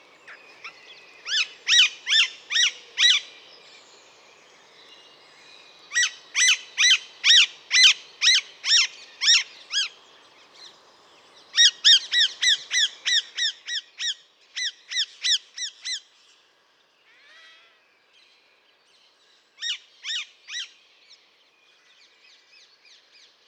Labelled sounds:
Alexandrine Parakeet (Psittacula eupatria)
- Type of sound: call, song
- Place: Antony, Hauts-de-Seine, Île-de-France, France
- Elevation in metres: 60
- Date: 2021-03-14 07:30